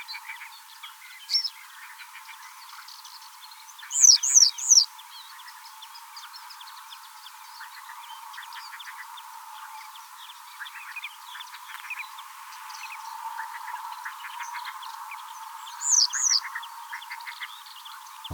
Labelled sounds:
Western Yellow Wagtail (Motacilla flava)
- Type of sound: song